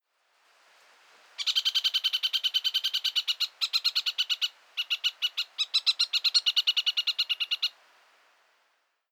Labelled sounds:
Chatham Parakeet (Cyanoramphus forbesi)
- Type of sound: call
- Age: juvenile
- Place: Mangere Island, Chatham Islands, New Zealand
- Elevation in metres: 50
- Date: 2019-03-19 10:00
- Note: Apparent pure forbesi phenotype. Calls from a young bird, perched